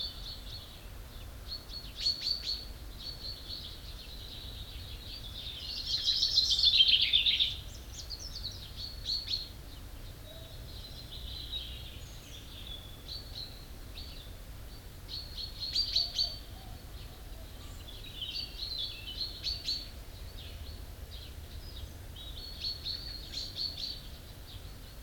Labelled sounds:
Common Chaffinch (Fringilla coelebs)